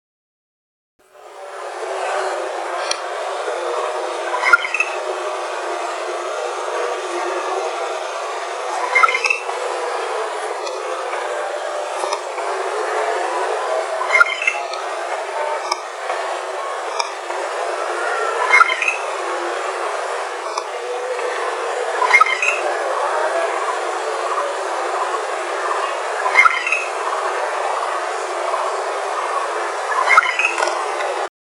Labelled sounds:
Rufous Treepie (Dendrocitta vagabunda)
- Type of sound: call
- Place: Hijuli Forest, Ranaghat, Nadia, West Bengal, India
- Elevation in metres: 20
- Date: 2017-02-21 10:22